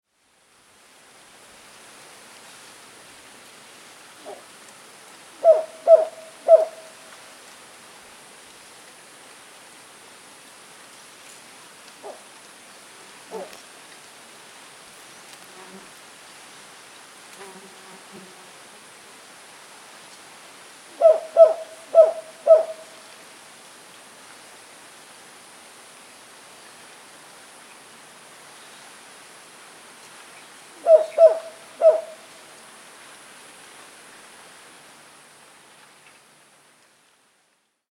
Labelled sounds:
Sungrebe (Heliornis fulica)
- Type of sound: song
- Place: Macouria river, Macouria, French Guiana
- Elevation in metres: 3
- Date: 2010-01-26